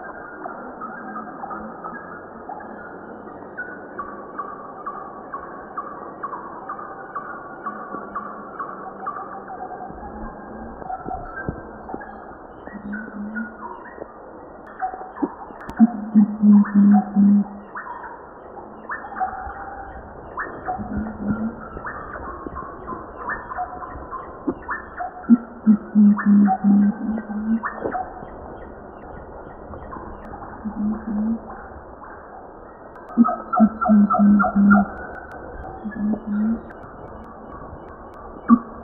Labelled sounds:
Dark-backed Imperial Pigeon (Ducula lacernulata)
- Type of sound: song